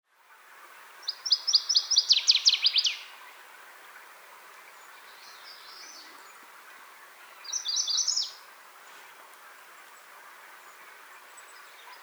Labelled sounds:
Northern Waterthrush (Parkesia noveboracensis)
- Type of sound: song
- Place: Tourbières de Saint-Just-de-Bretenières, Montmagny, Québec, Canada
- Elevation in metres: 360
- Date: 2017-05-21 08:02
- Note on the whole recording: Habitat: stream, shrubland, mature coniferous forest